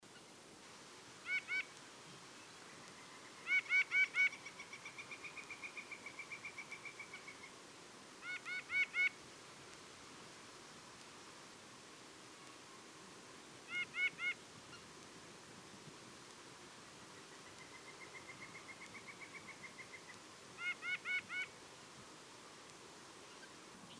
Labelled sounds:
White-breasted Nuthatch (Sitta carolinensis)
- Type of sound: song
- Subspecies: tenuissima
- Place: Dechambeau Creek, NW Mono Basin, Mono County, California, United States
- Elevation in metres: 2100
- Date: 2015-03-13 08:00
- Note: Slower (or lower) version of song from same individual as in XC217070 (which was the version most often sung)